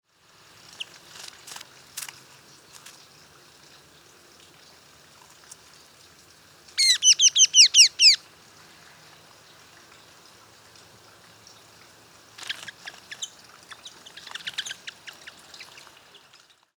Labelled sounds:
Strong-billed Honeyeater (Melithreptus validirostris)
- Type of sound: call
- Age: adult
- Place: Sheffield, Kentish Council, Tasmania, Australia
- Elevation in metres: 340
- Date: 2020-06-30 09:00
- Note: A bird that flew in and landed on a small gum near me, called once, and then took off again with short call notes